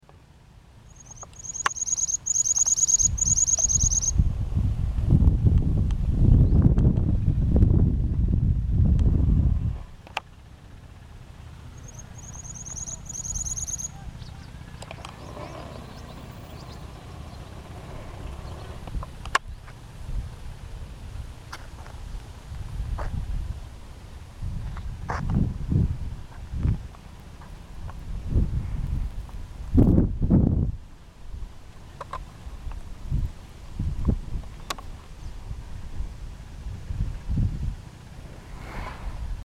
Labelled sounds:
Jerdon's Bush Lark (Mirafra affinis)
- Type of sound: song
- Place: Manipal, India
- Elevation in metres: 117
- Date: 2010-04-22 12:22